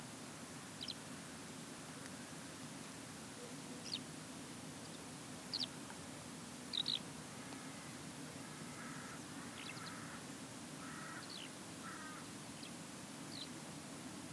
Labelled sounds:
Eurasian Skylark (Alauda arvensis)
- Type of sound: flight call
- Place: Kalmthout, Antwerpen, Vlaanderen, Belgium
- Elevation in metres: 20
- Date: 2020-11-05 02:00